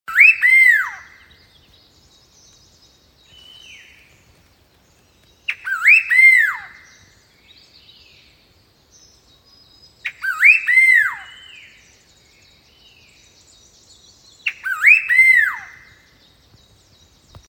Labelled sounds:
Great Parrotbill (Conostoma aemodium)
- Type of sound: song
- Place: Dodena, Thimphu, Bhutan
- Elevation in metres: 2500
- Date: 2020-05-07 07:30